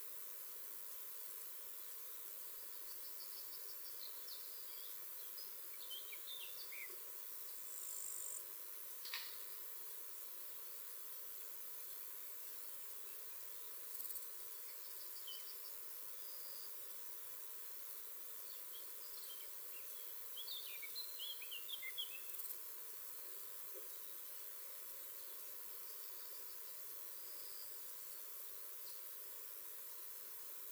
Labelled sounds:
Eurasian Blackcap (Sylvia atricapilla)
- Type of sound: song